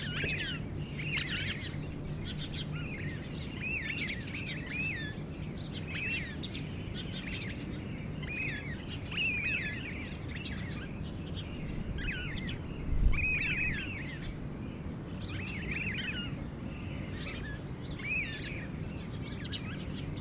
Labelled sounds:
Grey Hypocolius (Hypocolius ampelinus)
- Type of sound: call